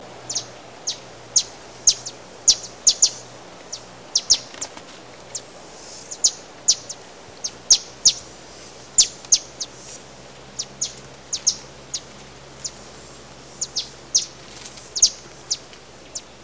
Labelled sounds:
Rufous-capped Brushfinch (Atlapetes pileatus)
- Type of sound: call
- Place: Cola de Caballo area, Nuevo Leon, Mexico
- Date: 2000-05-29 10:00
- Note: ID certainty 100%. (Archiv. tape 101 side A track 39 seq. A)